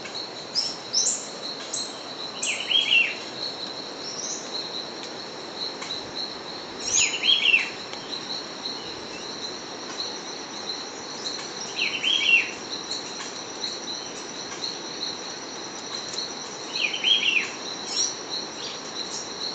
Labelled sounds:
Rufous-browed Peppershrike (Cyclarhis gujanensis)
- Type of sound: song